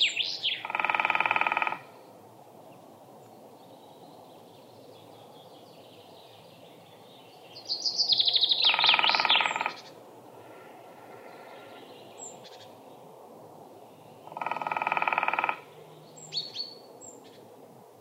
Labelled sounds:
Lesser Spotted Woodpecker (Dryobates minor)
- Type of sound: drumming